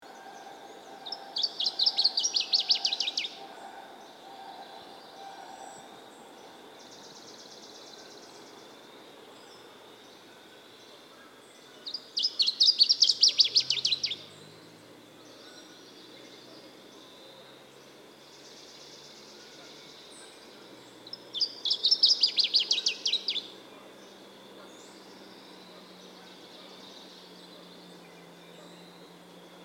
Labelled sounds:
Northern Waterthrush (Parkesia noveboracensis)
- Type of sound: song
- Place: Wild River State Park, Chisago County, Minnesota, United States
- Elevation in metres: 260
- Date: 2014-05-11 05:48
- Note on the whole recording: Singing from within dense vegatation. Recorded with Sony PCM-M10 and parabolic reflector. Light filtering of lower frequencies